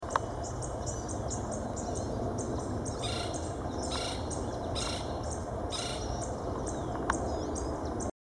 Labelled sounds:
Red-crowned Woodpecker (Melanerpes rubricapillus)
- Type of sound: Call
- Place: Humedal El Salitre, Bogotá, Colombia
- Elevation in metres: 2560
- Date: 2011-05-29 07:50
- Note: One male, climbing a dry tree